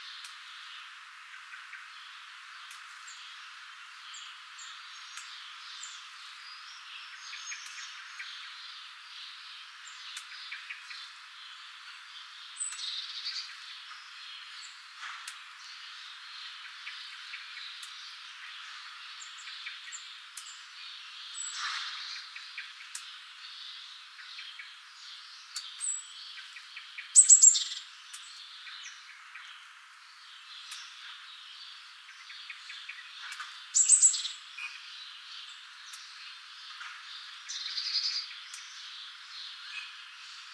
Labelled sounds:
Eurasian Blue Tit (Cyanistes caeruleus)
- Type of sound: 'alarm angry'